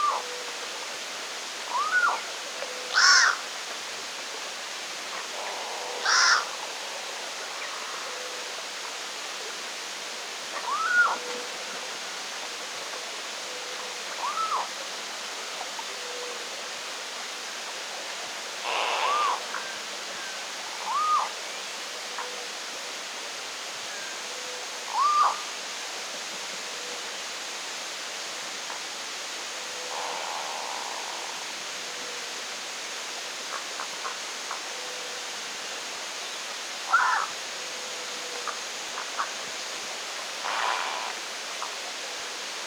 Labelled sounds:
Greater Ani (Crotophaga major)
- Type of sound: call